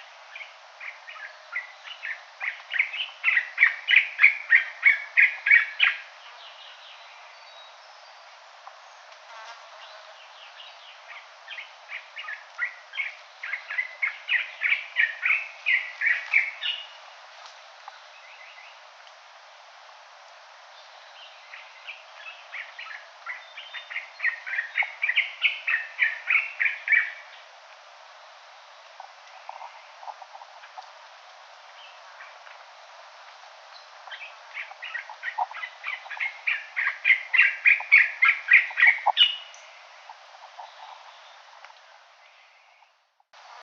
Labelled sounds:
Yellow-whiskered Greenbul (Eurillas latirostris)
- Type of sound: song